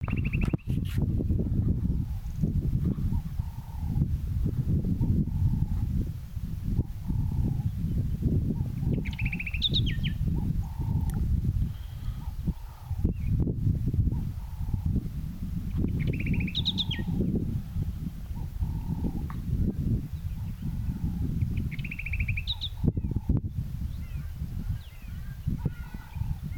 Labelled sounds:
Layard's Warbler (Curruca layardi)
- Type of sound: call
- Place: Wooded hills, Sandymountpark, Fauresmith, Free State, South Africa
- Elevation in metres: 1500
- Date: 2022-09-14 15:30